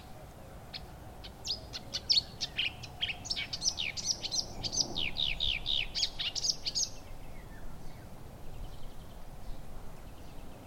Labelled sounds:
Marsh Warbler (Acrocephalus palustris)